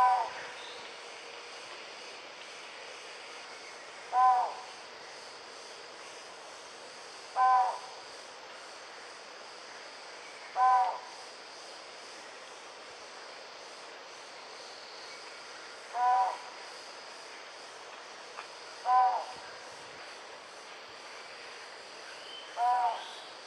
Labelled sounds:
Broad-billed Motmot (Electron platyrhynchum)